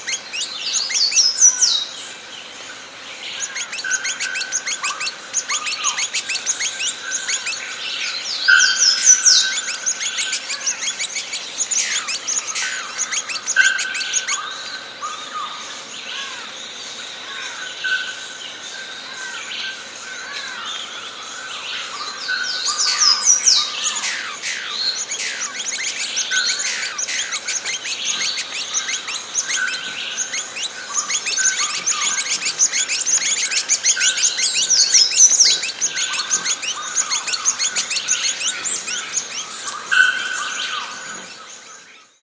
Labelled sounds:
Dusky-throated Hermit (Phaethornis squalidus)
- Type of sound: song